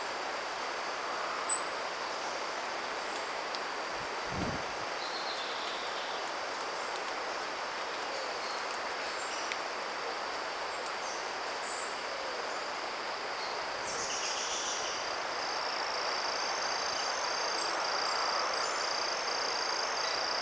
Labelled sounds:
Timor Stubtail (Urosphena subulata)
- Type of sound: call, song
- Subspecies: advena
- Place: Mt Waiwuli near Letwurung, East Babar, Maluku Barat Daya, Maluku, Indonesia
- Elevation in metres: 300
- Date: 2011-08-11 09:00